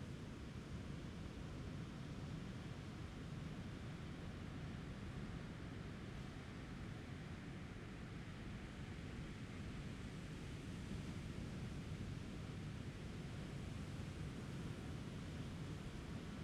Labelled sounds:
Grey Petrel (Procellaria cinerea)
- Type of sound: song